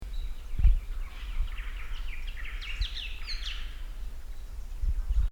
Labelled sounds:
White-cheeked Honeyeater (Phylidonyris niger)
- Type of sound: song
- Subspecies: niger
- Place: Mogo Creek, Yengo National Park, New South Wales, Australia
- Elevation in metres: 240
- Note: Display flight song